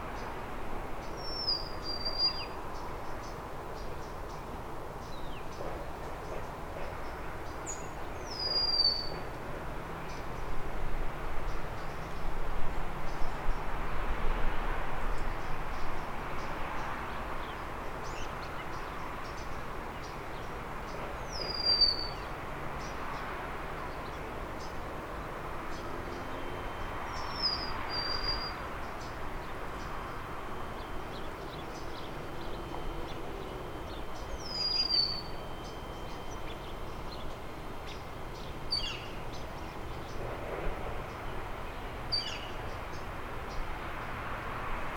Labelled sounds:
Golden-crowned Sparrow (Zonotrichia atricapilla)
- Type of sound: song